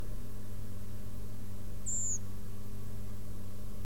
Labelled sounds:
Redwing (Turdus iliacus)
- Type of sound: flight call, nocturnal flight call
- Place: Great Britain (near Hunmanby), North Yorkshire, England, United Kingdom
- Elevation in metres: 60
- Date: 2021-11-10 23:00